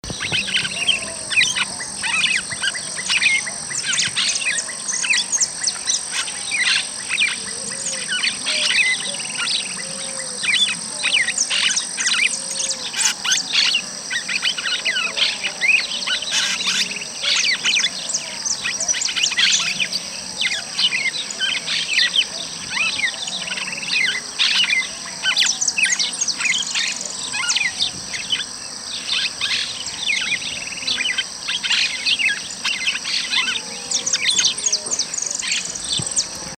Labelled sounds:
Red-crested Cardinal (Paroaria coronata)
- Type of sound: call
- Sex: male
- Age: adult
- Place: Barra do Quaraí, Rio Grande do Sul, Brazil
- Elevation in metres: 50
- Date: 2019-11-25 07:00